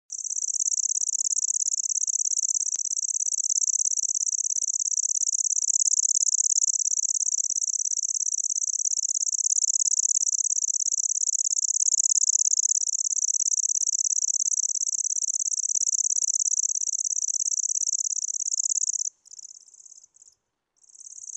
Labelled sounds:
Lanceolated Warbler (Locustella lanceolata)
- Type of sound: song
- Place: Bleckåsen, Alsen Jämtland, Sweden
- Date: 2011-06-22 23:51